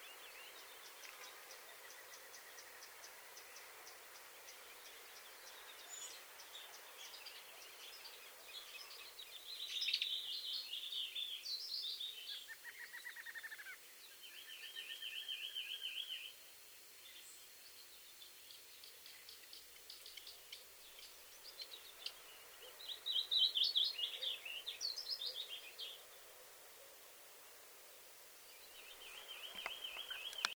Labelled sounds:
Masked Yellowthroat (Geothlypis aequinoctialis)
- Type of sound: song